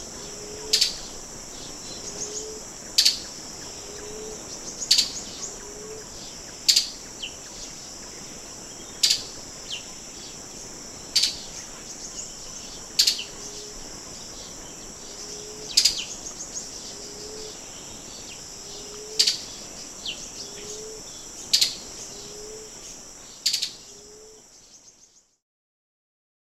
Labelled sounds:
Spectacled Spiderhunter (Arachnothera flavigaster)
- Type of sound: call